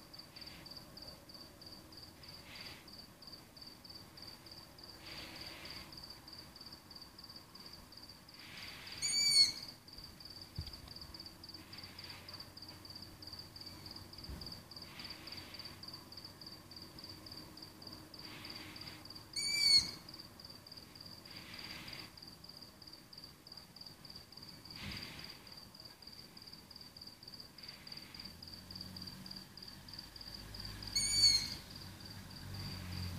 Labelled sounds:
Long-eared Owl (Asio otus)
- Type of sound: call